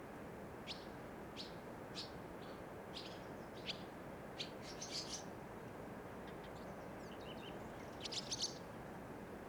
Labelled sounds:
Barn Swallow (Hirundo rustica)
- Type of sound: call
- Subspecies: tytleri
- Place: Rechka Mishiha village at Baikal Ringing Station, Tankhoy, Irkutsk, Russian Federation
- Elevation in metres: 461
- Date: 2018-05-27 13:13